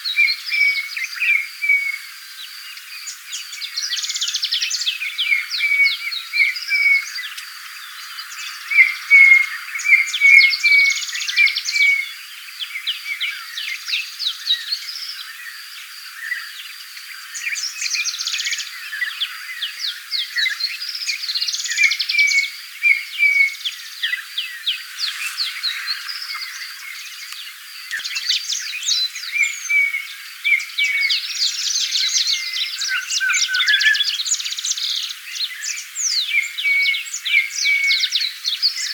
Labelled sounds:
Spotted Palm Thrush (Cichladusa guttata)
- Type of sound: call